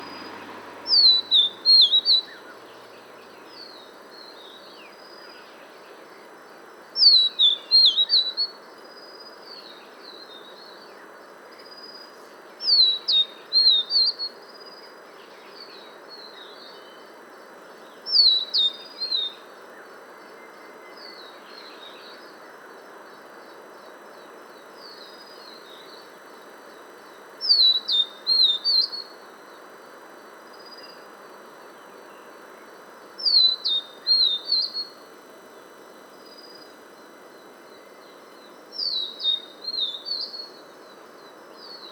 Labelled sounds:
Taiwan Vivid Niltava (Niltava vivida)
- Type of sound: song
- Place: Nanheng, Taiwan
- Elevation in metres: 1500
- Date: 2020-04-15 07:30